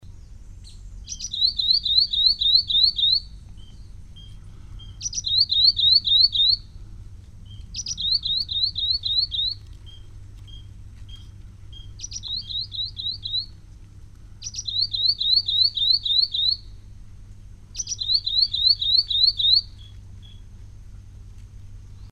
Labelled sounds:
Rufous-crowned Greenlet (Hylophilus poicilotis)
- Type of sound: song
- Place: Baía de Guaratuba. Rio São João, Brazil
- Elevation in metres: 0
- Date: 2002-08-28 11:10
- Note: Rio São João, c.15 km inland from mouth of bay - gallery forest along river bank